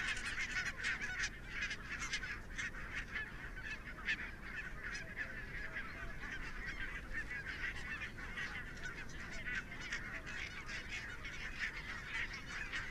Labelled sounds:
Barnacle Goose (Branta leucopsis)